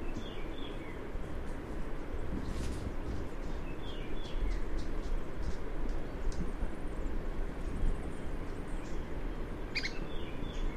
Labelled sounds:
Sulphur-bellied Tyrannulet (Mecocerculus minor)
- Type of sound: call